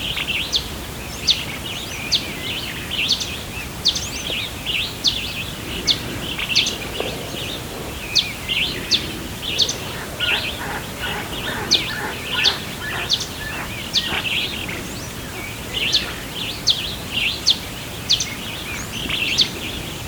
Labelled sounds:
Chilean Elaenia (Elaenia chilensis)
- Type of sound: dawn song